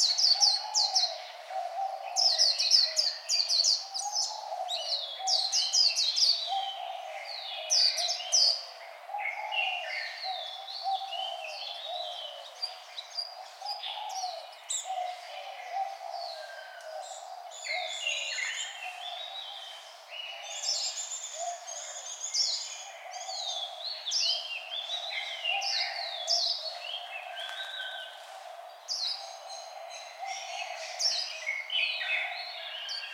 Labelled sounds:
Swinhoe's White-eye (Zosterops simplex)
- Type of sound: dawn song